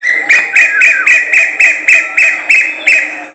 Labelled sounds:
Asian Koel (Eudynamys scolopaceus)
- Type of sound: call
- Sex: female
- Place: Mumbai, Mumbai, Maharashtra, India
- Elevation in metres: 10
- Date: 2016-03-18 16:30
- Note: Starting node in response to earlier uploaded song from male